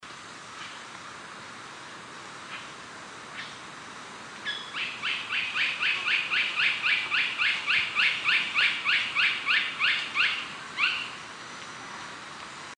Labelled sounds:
Plain-winged Woodcreeper (Dendrocincla turdina)
- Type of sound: subsong
- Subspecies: taunayi
- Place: Estação Ecológica de Murici, Murici, Alagoas, Brazil
- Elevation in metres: 540
- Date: 2002-10-11 10:15
- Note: DCB 429-10